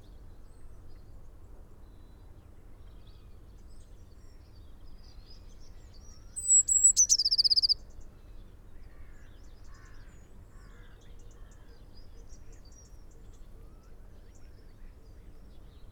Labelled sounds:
Eurasian Blue Tit (Cyanistes caeruleus)